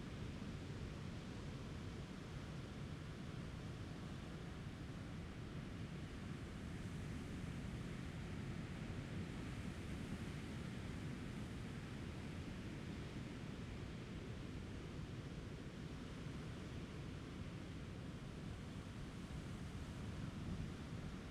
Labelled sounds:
Grey Petrel (Procellaria cinerea)
- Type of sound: song